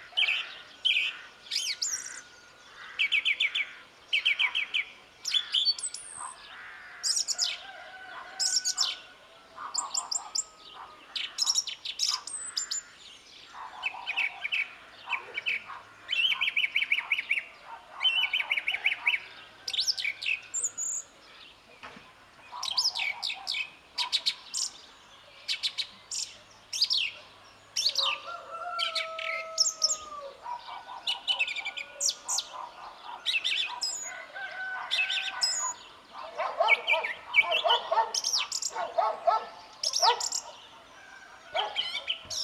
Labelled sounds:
Song Thrush (Turdus philomelos)
- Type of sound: song